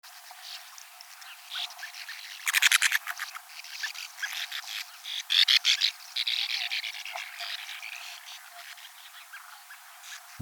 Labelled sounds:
Pale Martin (Riparia diluta)
- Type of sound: call
- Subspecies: diluta
- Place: Alat District, Bukhara Province, Uzbekistan
- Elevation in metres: 190
- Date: 2014-05-09 14:00